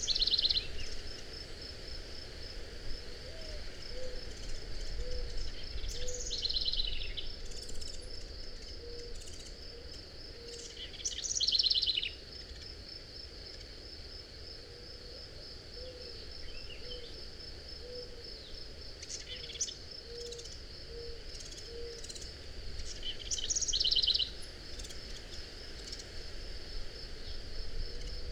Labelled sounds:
House Wren (Troglodytes aedon)